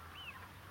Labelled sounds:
Eurasian Wigeon (Mareca penelope)
- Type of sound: call
- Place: Forêt d'Orient Natural Regional Park (near Piney), Aube, Grand Est, France
- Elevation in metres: 130
- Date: 2018-11-03 16:00